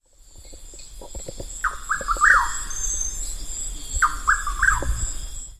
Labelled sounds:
Rufous Nightjar (Antrostomus rufus)
- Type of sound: song
- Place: Mata do Crasto, Município de Santa Luzia do Itanhy, Sergipe, Brazil
- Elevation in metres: 3
- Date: 2013-04-03 19:00